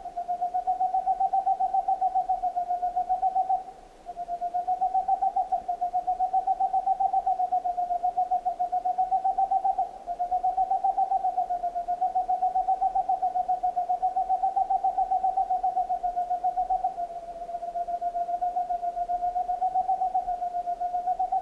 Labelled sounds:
Boreal Owl (Aegolius funereus)